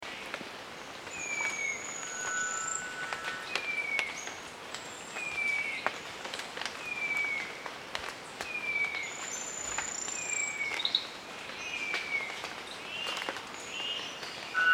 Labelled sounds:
Golden-crowned Spadebill (Platyrinchus coronatus)
- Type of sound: song
- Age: adult
- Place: Uiramutã, State of Roraima, Brazil
- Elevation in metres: 1600
- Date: 2019-12-11 07:00